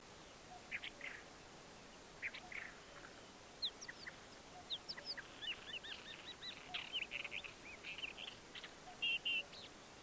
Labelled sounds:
Isabelline Wheatear (Oenanthe isabellina)
- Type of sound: song
- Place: Erdene, Töv, Mongolia
- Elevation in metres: 1600
- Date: 2017-06-01 08:00